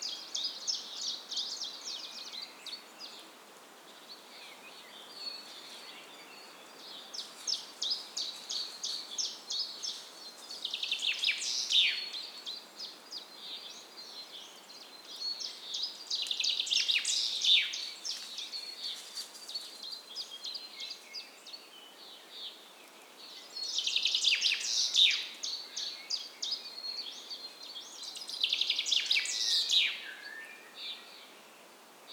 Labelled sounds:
Common Chaffinch (Fringilla coelebs)
- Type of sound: song